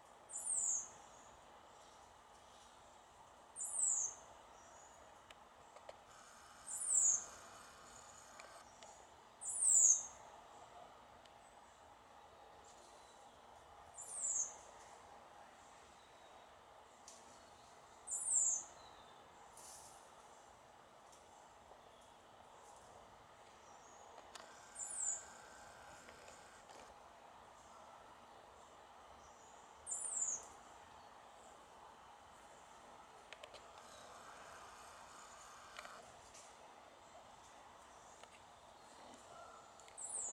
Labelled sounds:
White-naped Brushfinch (Atlapetes albinucha)
- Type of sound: call